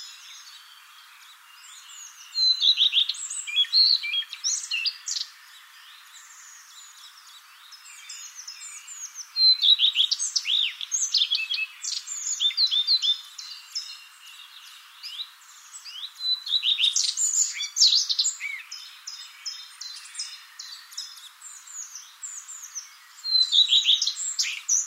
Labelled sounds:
Common Redstart (Phoenicurus phoenicurus)
- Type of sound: song